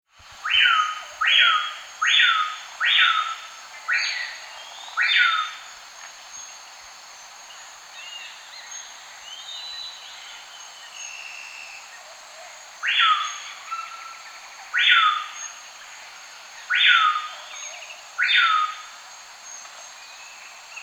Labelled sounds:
Screaming Piha (Lipaugus vociferans)
- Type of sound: call
- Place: ACTS Explornapo, Loreto, Peru
- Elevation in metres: 120
- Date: 2010-07-25 8:30